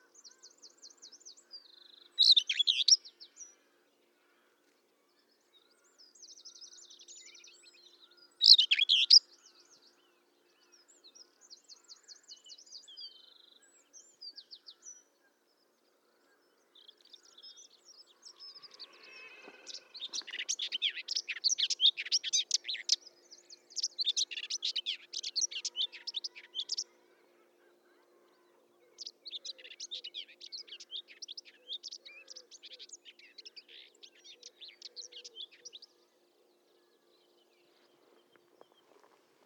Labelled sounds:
Common Whitethroat (Curruca communis)
- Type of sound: imitation, song, mimicry/imitation
- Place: Wicklow, County Wicklow, Ireland
- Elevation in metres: 0
- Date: 2022-05-02 07:30